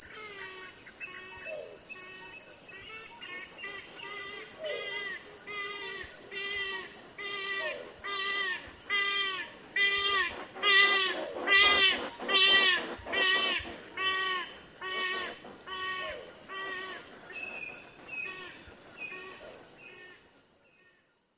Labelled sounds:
Black-casqued Hornbill (Ceratogymna atrata)
- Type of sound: call, flight call
- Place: PN des Iles Éhotilé, Sud-Comoé, Ivory Coast
- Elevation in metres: 20
- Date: 2017-12-02 09:00